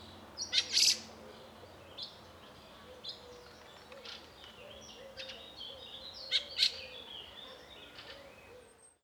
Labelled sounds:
Fieldfare (Turdus pilaris)
- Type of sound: call
- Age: juvenile
- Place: Leszno, Leszno, wielkopolskie, Poland
- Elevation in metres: 100
- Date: 2020-05-09 16:47
- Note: Recording modifications: high pass filter 600 Hz 6 dB, Gain +12dB. ZOOM H1n. Modified using Audacity. Habitat: Small city park, next to the street. Weather and other conditions: Sunny, clear sky